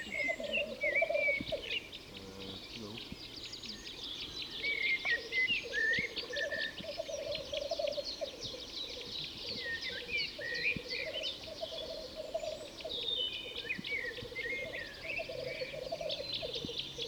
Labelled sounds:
Black Grouse (Lyrurus tetrix)
- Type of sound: song